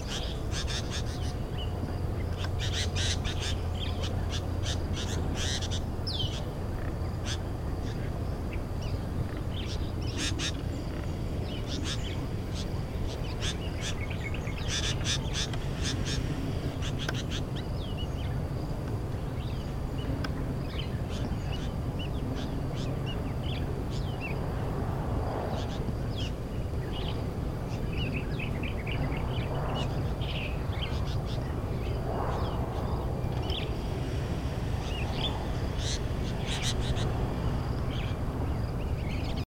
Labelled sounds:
Sooty-headed Bulbul (Pycnonotus aurigaster)
- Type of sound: call